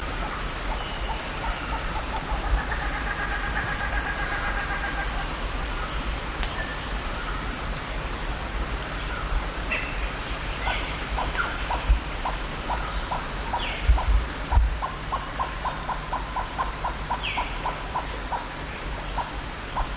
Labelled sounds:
Sri Lanka Grey Hornbill (Ocyceros gingalensis)
- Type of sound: song
- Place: Sinharaja, Sri Lanka
- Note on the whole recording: Previously published on AVoCet as AV5353. Certainty: 100%. ID determined by: not specifically indicated; recordist normally sees birds recorded and indicates if any question. GPS: Estimate from Google Earth. Recorded May 2-5, 1997